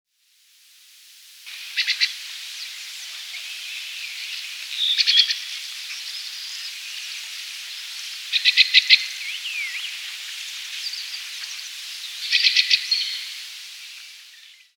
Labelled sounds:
White-collared Blackbird (Turdus albocinctus)
- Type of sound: call
- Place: Chele La, Bhutan
- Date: 2005-04-15